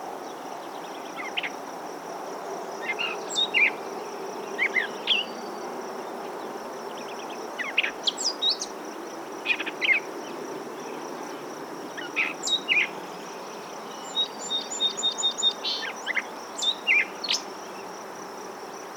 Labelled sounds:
Grey Catbird (Dumetella carolinensis)
- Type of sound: call, song
- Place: CR 70, Routt County, Colorado, United States
- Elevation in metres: 2000
- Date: 2017-06-03 12:44
- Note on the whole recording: Natural vocalization. The call notes near the end are of the Yellow Warbler